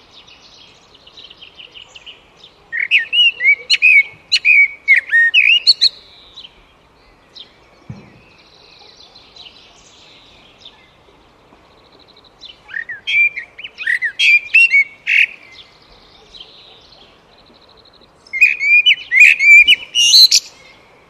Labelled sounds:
Common Blackbird (Turdus merula)
- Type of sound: song